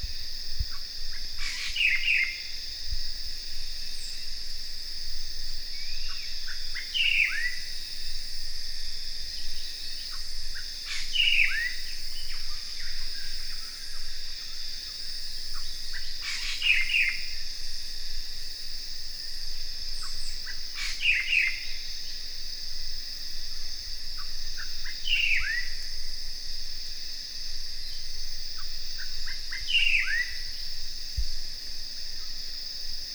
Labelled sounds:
Northern Golden Bulbul (Hypsipetes longirostris)
- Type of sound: call